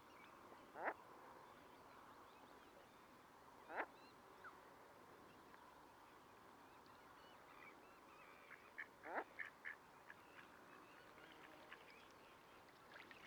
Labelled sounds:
Common Shelduck (Tadorna tadorna)